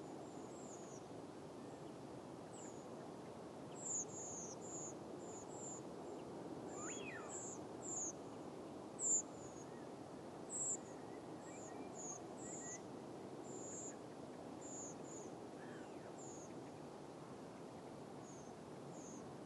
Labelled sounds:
Redwing (Turdus iliacus)
- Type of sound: flight call